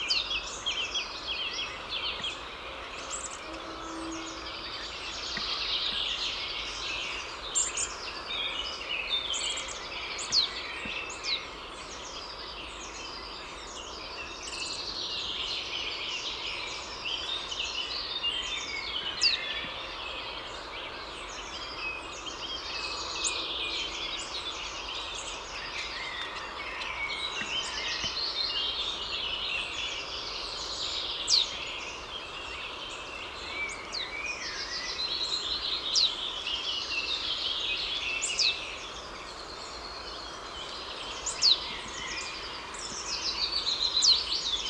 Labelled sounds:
Marsh Tit (Poecile palustris)